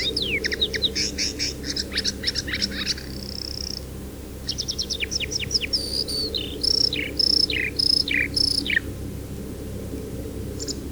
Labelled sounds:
Marsh Warbler (Acrocephalus palustris)